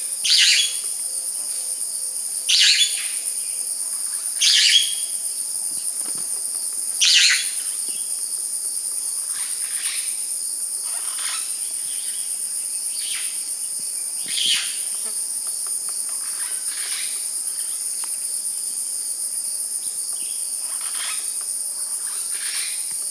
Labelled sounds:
Long-tailed Glossy Starling (Lamprotornis caudatus)
- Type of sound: call